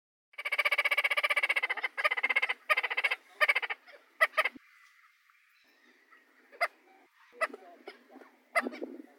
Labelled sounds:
Bridled Tern (Onychoprion anaethetus)
- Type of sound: call
- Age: nestling
- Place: Penguin Island, City of Rockingham, Western Australia, Australia
- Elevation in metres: 10
- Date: 2021-01-03 12:30
- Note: Recording not modified significantly, apart from some removal of background noise. One very young bird calling from underneath a boardwalk. Weather very clear and warm, cloud cover <10%